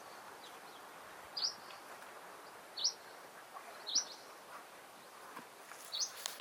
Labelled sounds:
Canary Islands Chiffchaff (Phylloscopus canariensis)
- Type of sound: call
- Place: Anaga (near El Draguillo), Santa Cruz de Tenerife, Canary Islands, Spain
- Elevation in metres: 240
- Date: 2022-12-05 12:30